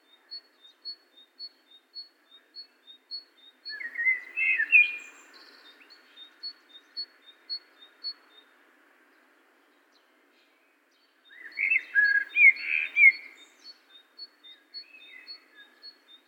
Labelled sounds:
Common Blackbird (Turdus merula)